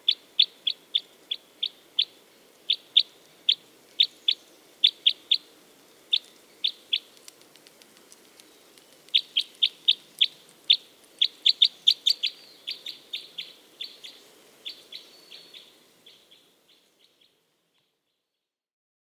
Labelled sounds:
Red Crossbill (Loxia curvirostra)
- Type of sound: song